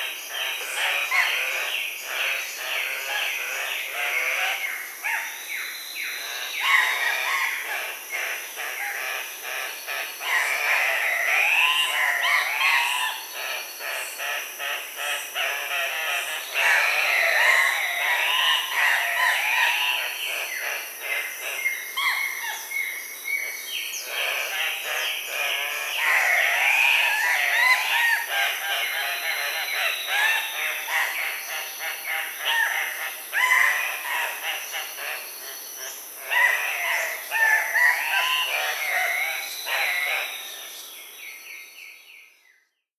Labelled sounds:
Andean Cock-of-the-rock (Rupicola peruvianus)
- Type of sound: song